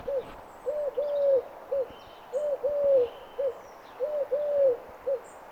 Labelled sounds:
Eurasian Collared Dove (Streptopelia decaocto)
- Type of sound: call
- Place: Great Britain (near Oxford), Oxfordshire, England, United Kingdom
- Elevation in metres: 60
- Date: 2021-01-23 9:07
- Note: Comments: None. Recording modifications: No edits. Recorded using Olympus LS-P1. Habitat (inc. vegetation and level): Green patch with a tree in a quiet urban neighbourhood. Behaviour: Bird calling from the tree. Sex (with ID cues): None. Weather and other conditions: Cloudy morning. Comments on other birds: None